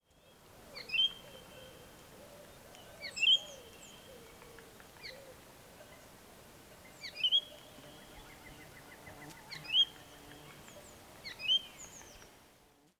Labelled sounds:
Woodlark (Lullula arborea)
- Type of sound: call
- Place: Marnaves, Tarn, Occitanie, France
- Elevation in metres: 380
- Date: 2017-02-26 17:00